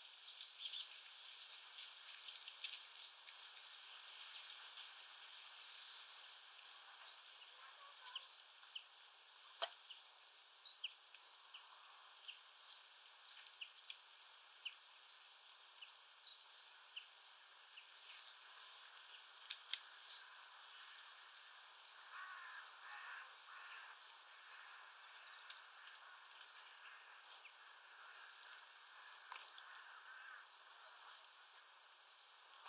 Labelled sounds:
Yellow-browed Warbler (Phylloscopus inornatus)
- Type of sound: call